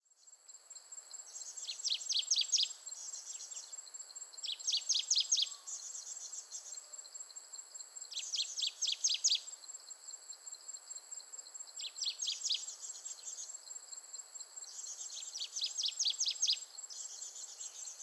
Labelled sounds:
Rufescent Prinia (Prinia rufescens)
- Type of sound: song
- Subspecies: dalatensis
- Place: Cat Tien National Park, Đồng Nai, Vietnam
- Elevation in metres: 150
- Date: 2022-09-23 17:00